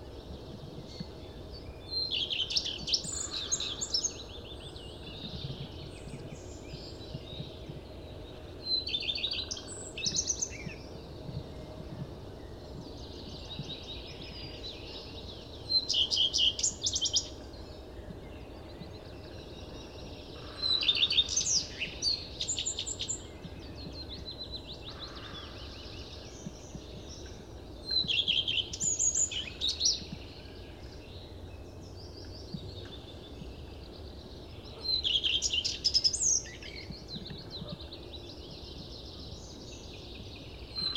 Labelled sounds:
Common Redstart (Phoenicurus phoenicurus)
- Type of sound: song